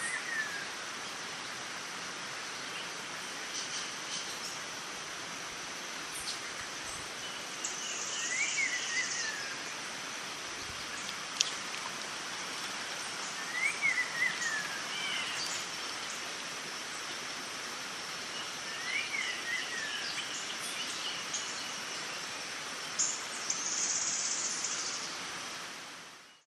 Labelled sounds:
Slate-colored Grosbeak (Saltator grossus)
- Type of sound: song